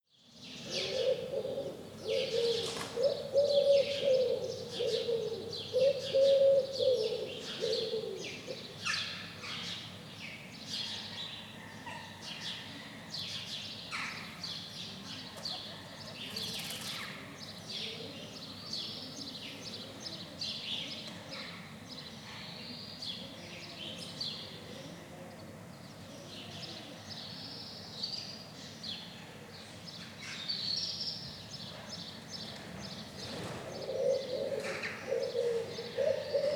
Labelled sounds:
Common Wood Pigeon (Columba palumbus)
- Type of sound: song
- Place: Cordes-sur-Ciel, Tarn, Occitanie, France
- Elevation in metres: 280
- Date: 2020-03-22 09:00